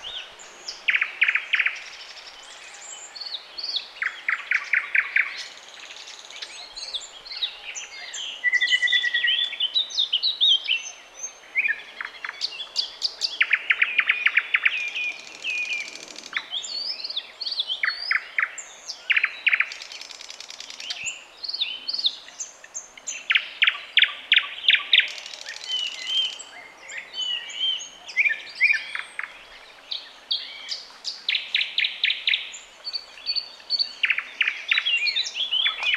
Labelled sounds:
Thrush Nightingale (Luscinia luscinia)
- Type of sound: song